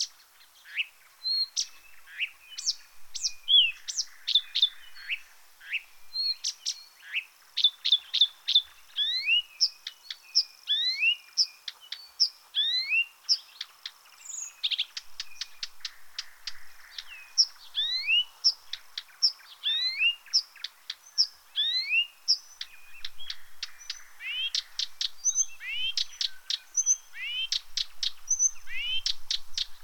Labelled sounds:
Blyth's Reed Warbler (Acrocephalus dumetorum)